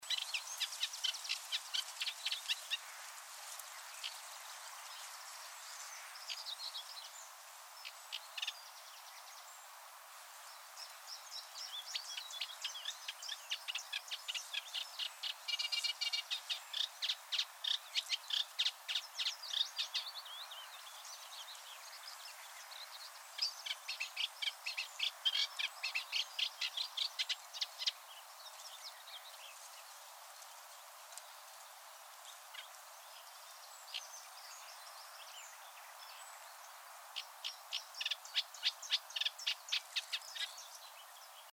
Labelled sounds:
Eurasian Reed Warbler (Acrocephalus scirpaceus)
- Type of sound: song
- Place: Engelermeer, Den Bosch, Netherlands
- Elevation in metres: 0
- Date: 2009-05-09 11:00
- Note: Bird seen. The bird was both singing and preening, which doesn't go together